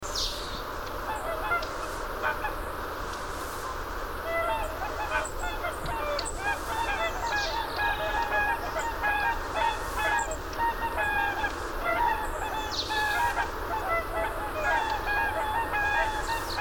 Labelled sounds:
Whooper Swan (Cygnus cygnus)
- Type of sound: Call
- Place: Båtfors, Uppland, Sweden
- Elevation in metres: 0
- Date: 1992-03-21 11:00